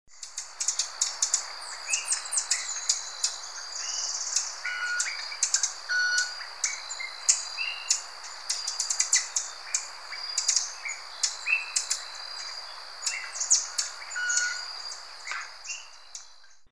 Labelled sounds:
Golden Tanager (Tangara arthus)
- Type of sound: call
- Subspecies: goodsoni
- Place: Pichincha: Mindo area, Ecuador
- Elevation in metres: 1400